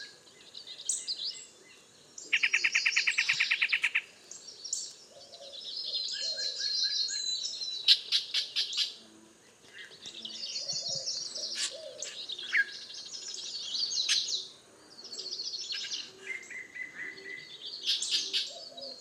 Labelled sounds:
Yellow-breasted Chat (Icteria virens)